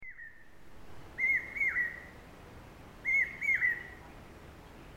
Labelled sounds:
Common Hawk-Cuckoo (Hierococcyx varius)
- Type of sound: call
- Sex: male
- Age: adult
- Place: Dhaka, Bangladesh
- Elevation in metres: 20
- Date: 2021-02-28 08:00